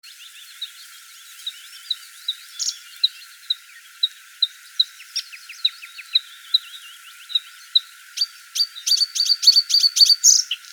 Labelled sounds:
Bluethroat (Luscinia svecica)
- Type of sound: song
- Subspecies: volgae
- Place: Novocheboksarsk, gorod Novocheboksarsk, Chuvashia, Russian Federation
- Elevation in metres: 80
- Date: 2014-05-27 11:00